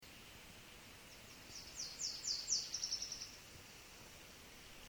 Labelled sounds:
Nashville Warbler (Leiothlypis ruficapilla)
- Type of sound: song
- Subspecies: ridgwayi
- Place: Kilpoola Lake, BC, Canada
- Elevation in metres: 850
- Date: 2013-05-15 08:30